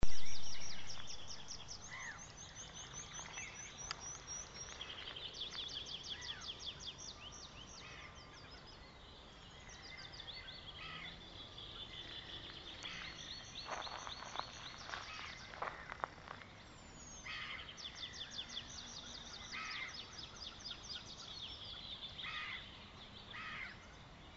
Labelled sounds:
Tree Pipit (Anthus trivialis)
- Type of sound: song
- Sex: male
- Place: Cheboksary, gorod Cheboksary, Chuvashia, Russian Federation
- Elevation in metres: 150
- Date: 2013-05-14 09:00